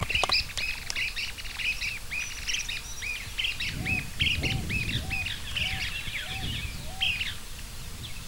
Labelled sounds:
Lesser Wagtail-Tyrant (Stigmatura napensis)
- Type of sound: duet
- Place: Canudos, Bahia, Brazil
- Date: 2004-01-26 06:00
- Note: ID certainty 90%. (Archiv. tape 301 side B track 39 seq. B)